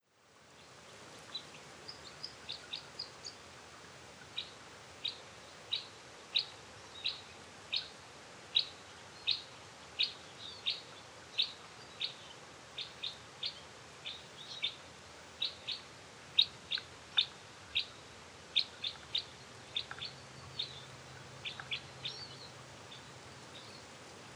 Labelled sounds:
Red Crossbill (Loxia curvirostra)
- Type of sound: flight call
- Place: Degersjön, Umeå Municipality, Västerbottens län, Sweden
- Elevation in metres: 50
- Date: 2022-03-31 07:00